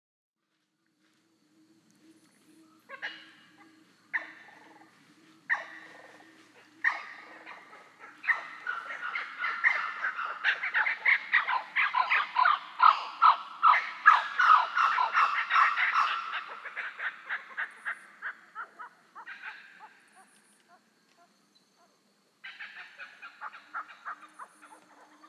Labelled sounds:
Blue-winged Kookaburra (Dacelo leachii)
- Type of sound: song
- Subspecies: leachii
- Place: Artemis Station, Queensland, Australia
- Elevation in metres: 110
- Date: 2018-08-27 06:00